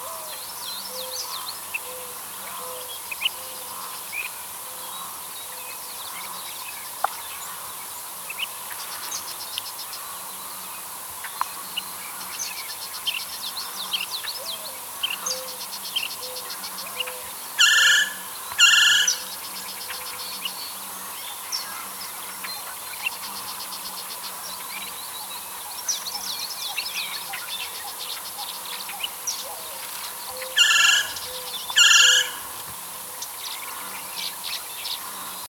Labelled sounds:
Gila Woodpecker (Melanerpes uropygialis)
- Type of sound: call